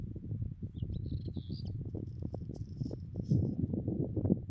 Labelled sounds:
Black Redstart (Phoenicurus ochruros)
- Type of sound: song
- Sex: male
- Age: adult
- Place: Yushu, Qinghai, China
- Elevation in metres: 4700
- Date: 2023-06-23 16:10